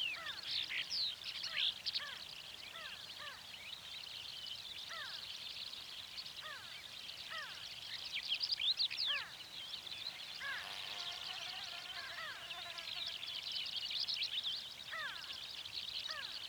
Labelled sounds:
Pin-tailed Sandgrouse (Pterocles alchata)
- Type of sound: flight call